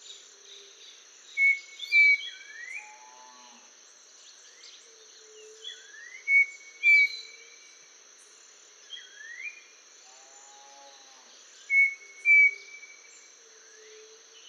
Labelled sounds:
Striped Cuckoo (Tapera naevia)
- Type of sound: song